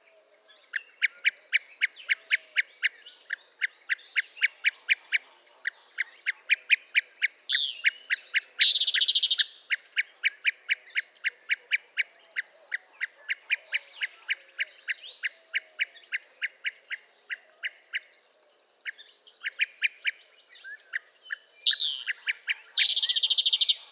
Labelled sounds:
Brown-crested Flycatcher (Myiarchus tyrannulus)
- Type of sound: call